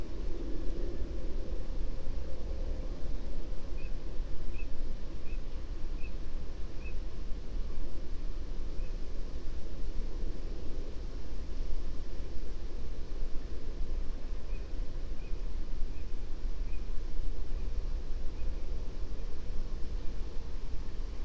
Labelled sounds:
Eurasian Teal (Anas crecca)
- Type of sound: call, flight call
- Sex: male
- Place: Copper Lane, Meath, County Meath, Ireland
- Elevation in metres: 90
- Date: 2023-12-15 00:00